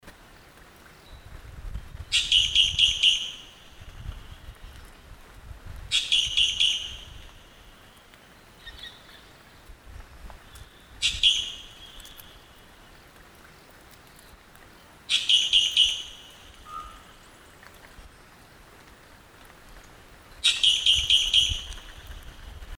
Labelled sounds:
Azure-hooded Jay (Cyanolyca cucullata)
- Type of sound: call
- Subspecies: cucullata
- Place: San Gerardo field station, Bosque Eterno de los Niños, Alajuela Prov, Costa Rica
- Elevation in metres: 1600
- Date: 2015-04-10 07:30